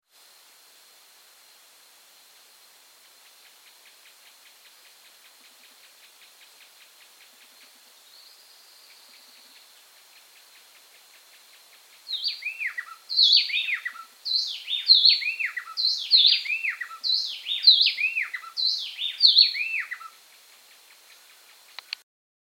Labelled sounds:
Moustached Wren (Pheugopedius genibarbis)
- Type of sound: song
- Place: Belo Oriente, Minas Gerais, Brazil
- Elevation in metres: 260
- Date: 2014-03-15 10:00